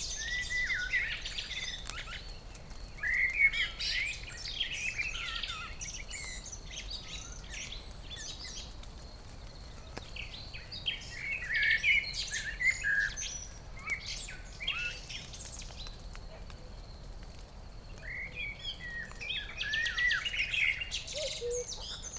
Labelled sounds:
Common Blackbird (Turdus merula)